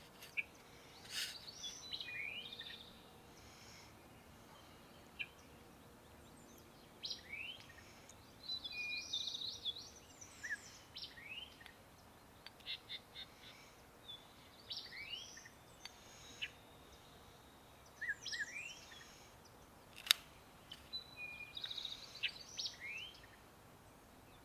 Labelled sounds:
Yellow-breasted Chat (Icteria virens)
- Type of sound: song
- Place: Miami Township (near North Bend), Hamilton County, Ohio, United States
- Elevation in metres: 160
- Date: 2021-04-30 10:36